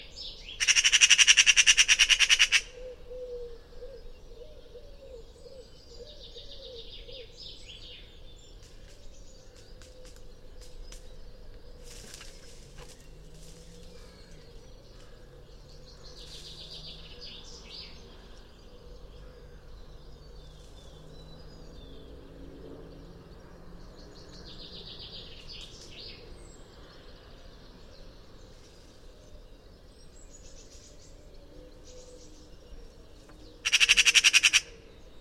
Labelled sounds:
Eurasian Magpie (Pica pica)
- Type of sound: call
- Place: F44 - LA-CHAPELLE-SUR-ERDRE, center, France
- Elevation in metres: 30
- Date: 2017-06-05 06:30
- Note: wildtronics mono amplified DR05 AUDACITY AMPLIFIED